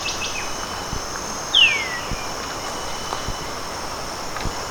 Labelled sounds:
Barred Cuckooshrike (Coracina lineata)
- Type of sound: song
- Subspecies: axillaris
- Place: Warmare, Arfak, Papua Barat, Indonesia
- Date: 1997-10-20 07:24